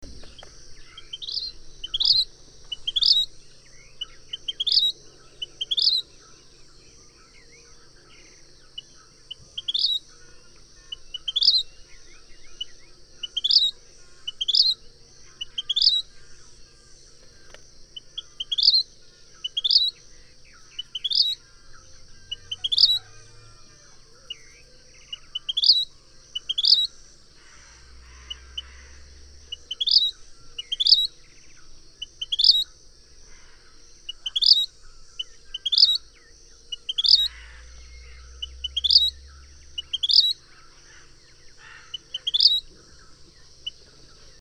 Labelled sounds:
Vermilion Flycatcher (Pyrocephalus obscurus)
- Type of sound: song
- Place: Munoz, Apure, Venezuela
- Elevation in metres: 80
- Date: 2009-02-23 07:30